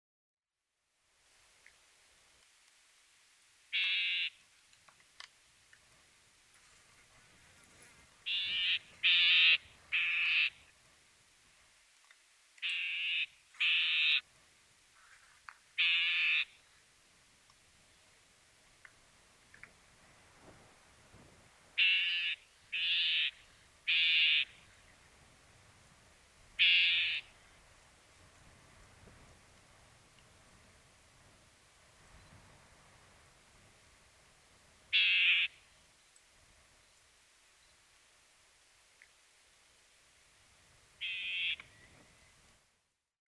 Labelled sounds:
Steppe Grey Shrike (Lanius pallidirostris)
- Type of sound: Alarm call
- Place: Qalshengel, Taukum Desert, Kazakhstan
- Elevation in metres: 400
- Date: 2013-07-19 15:00